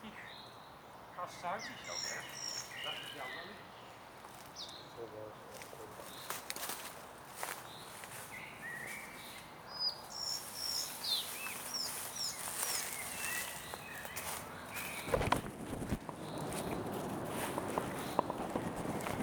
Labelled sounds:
Collared Flycatcher (Ficedula albicollis)
- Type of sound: song